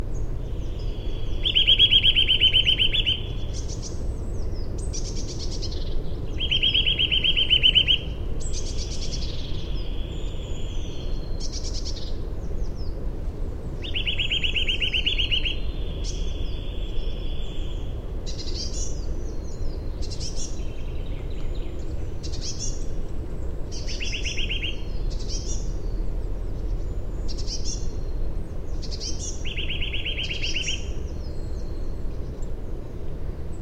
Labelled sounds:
Eurasian Nuthatch (Sitta europaea)
- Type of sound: song
- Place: Tyresta National Park, Sweden
- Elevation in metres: 20
- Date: 2012-04-01